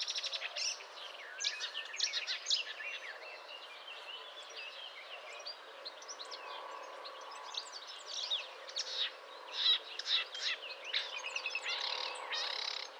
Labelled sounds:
Marsh Warbler (Acrocephalus palustris)
- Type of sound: song